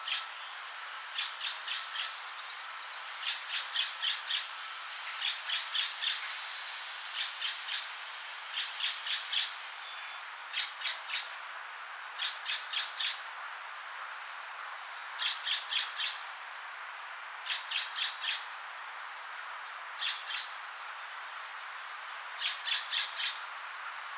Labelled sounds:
California Scrub Jay (Aphelocoma californica)
- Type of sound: call
- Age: adult
- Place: Willamette Bluff, North Portland, Multnomah County, Oregon, United States
- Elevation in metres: 50
- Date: 2021-03-15 14:29